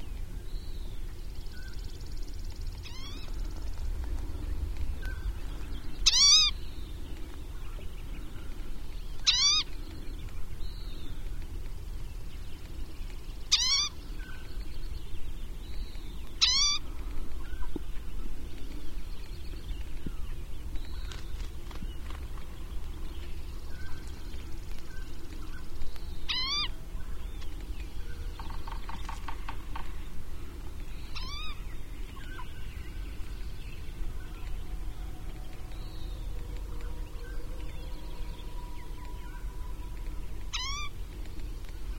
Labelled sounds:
Green-tailed Towhee (Pipilo chlorurus)
- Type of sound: call